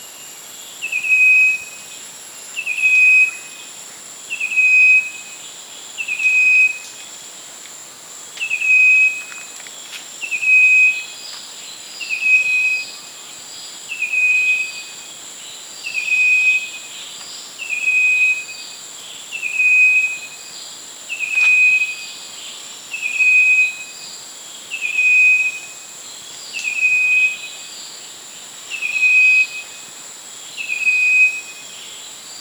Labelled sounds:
Striped Wren-Babbler (Kenopia striata)
- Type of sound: song
- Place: Gomantong Caves access road, Sandakan, Sabah, Malaysia
- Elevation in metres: 40
- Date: 1982-12-12 14:40
- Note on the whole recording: One in lower storey of dense secondary forest